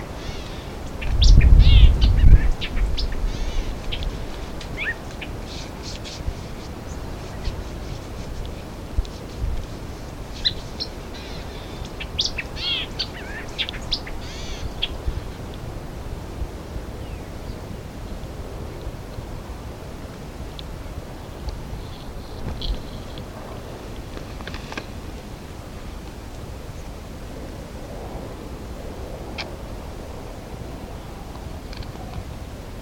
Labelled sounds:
White-eyed Vireo (Vireo griseus)
- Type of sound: song